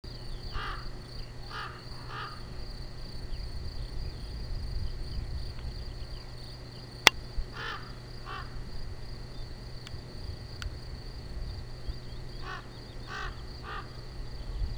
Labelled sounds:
Northern Raven (Corvus corax)
- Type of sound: flight call
- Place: Donske, Ukraine
- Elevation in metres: 280
- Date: 2018-05-03 17:30